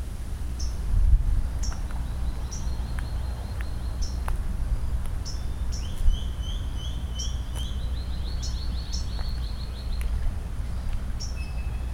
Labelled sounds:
Northern Waterthrush (Parkesia noveboracensis)
- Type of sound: song